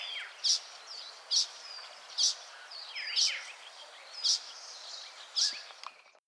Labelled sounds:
Rüppell's Weaver (Ploceus galbula)
- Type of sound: begging call
- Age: nestling
- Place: Wadi Darbat, Dhofar Governorate, Oman
- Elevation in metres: 200
- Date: 2021-11-07 16:00